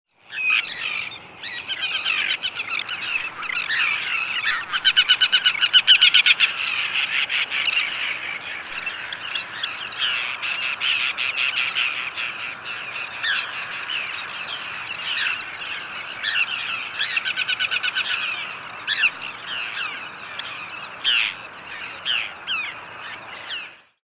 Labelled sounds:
Forster's Tern (Sterna forsteri)
- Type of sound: call, flight call
- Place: Bolsa Chica Ecological Preserve, Huntington Beach, Orange County, California, United States
- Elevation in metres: 0
- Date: 2015-04-07 07:02
- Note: one on post over water called loudly a few times here with many more flying around